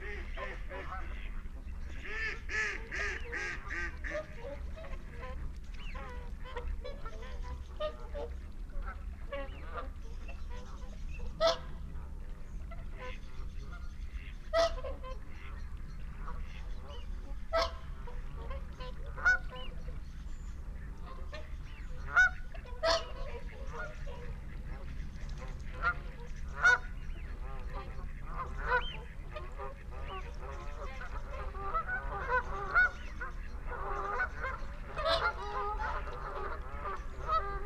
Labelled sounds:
Barnacle Goose (Branta leucopsis)
- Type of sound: call, flight call
- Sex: male
- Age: adult
- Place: Caerlaverock WWT, Dumfriesshire, Scotland, United Kingdom
- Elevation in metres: 10
- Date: 2022-01-31 17:25
- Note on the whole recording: Barnacle geese calls ... Scottish Water Hide ... xlr sass to Zoom H5 ... from unattended extended time edited recording ... 00:50 large flock head over ... can compare with XC700778 made with dummy head